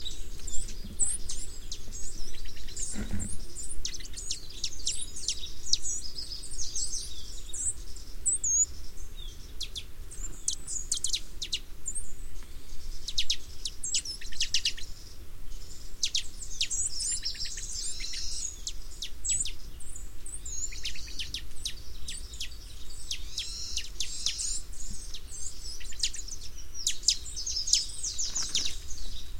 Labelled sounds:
Rufous-capped Brushfinch (Atlapetes pileatus)
- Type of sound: call
- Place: Mex DF entrance Desierto de los Leones, Mexico
- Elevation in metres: 2900
- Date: 2014-02-23 09:00
- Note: A small group on the floor, I saw any young birds, bird chatering, call each other. Weird sound, I was thinking call of Wood patridge